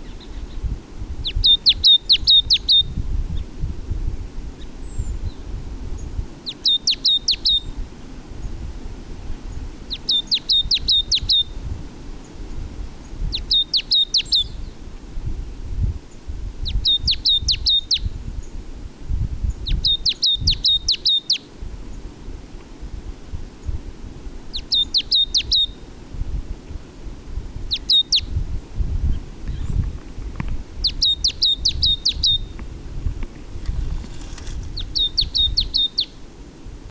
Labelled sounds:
Coal Tit (Periparus ater)
- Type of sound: song